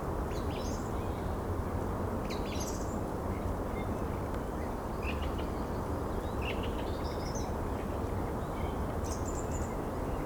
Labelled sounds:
Song Thrush (Turdus philomelos)
- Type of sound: song